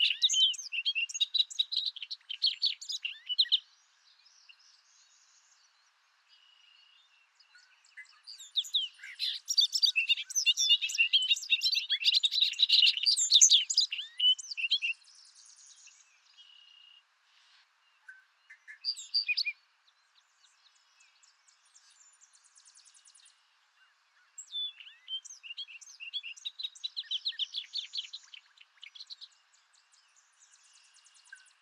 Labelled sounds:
Bobolink (Dolichonyx oryzivorus)
- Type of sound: song